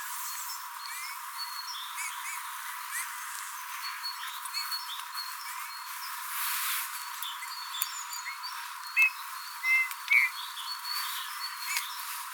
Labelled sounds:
Eurasian Bullfinch (Pyrrhula pyrrhula)
- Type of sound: song